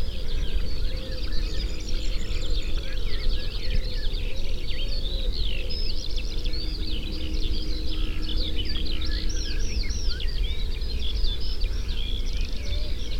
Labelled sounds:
Common Quail (Coturnix coturnix)
- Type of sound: call